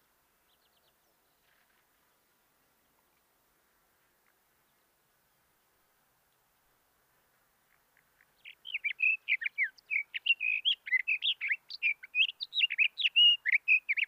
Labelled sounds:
Sage Thrasher (Oreoscoptes montanus)
- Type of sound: song